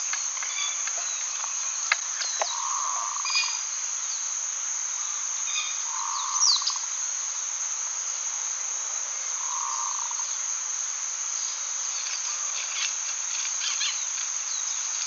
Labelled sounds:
Zebra Dove (Geopelia striata)
- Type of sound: call, song
- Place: Hanalei NWR, Kauai County, Hawaii, United States
- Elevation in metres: 10
- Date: 2019-10-09 13:15